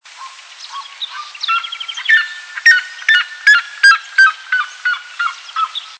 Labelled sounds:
Red-legged Seriema (Cariama cristata)
- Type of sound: song
- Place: Quebrada del Gallinato, Salta, Argentina
- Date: 1999-11-20